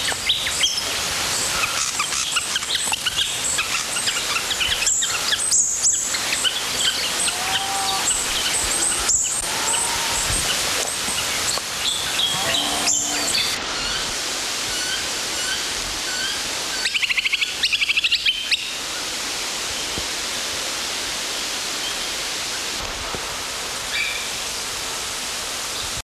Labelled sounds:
Yellow-faced Honeyeater (Caligavis chrysops)
- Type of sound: song